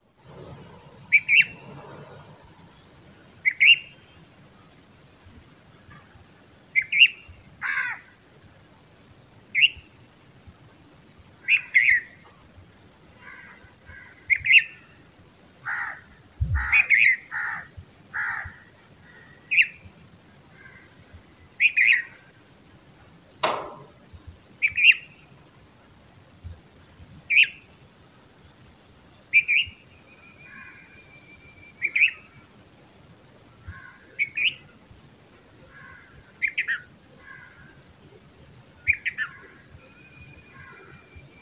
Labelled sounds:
Red-vented Bulbul (Pycnonotus cafer)
- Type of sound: call, song
- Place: Medavakkam Koot Road (near Chennai), Kanchipuram, Tamil Nadu, India
- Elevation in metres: 20
- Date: 2020-06-23 06:30
- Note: Bird calling during courtship